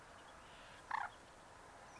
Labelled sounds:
Common Moorhen (Gallinula chloropus)
- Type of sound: call
- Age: adult
- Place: Saintes-Maries-de-la-Mer, Bouches-du-Rhône, Provence-Alpes-Côte d'Azur, France
- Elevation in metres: 0
- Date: 2020-10-18 19:59